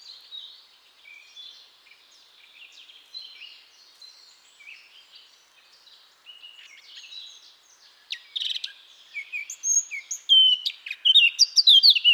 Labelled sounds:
Eurasian Blackcap (Sylvia atricapilla)
- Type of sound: song